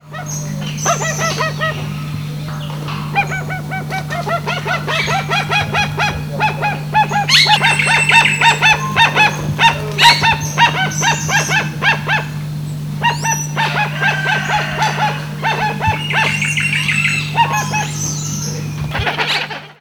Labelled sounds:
Chestnut-bellied Guan (Penelope ochrogaster)
- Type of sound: song
- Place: Region of Mutum River, Barão de Melgaço, MT, Brazil
- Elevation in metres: 140
- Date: 2008-05-17